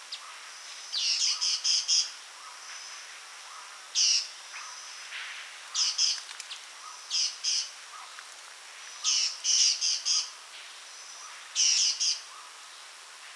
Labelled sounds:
Rufescent Prinia (Prinia rufescens)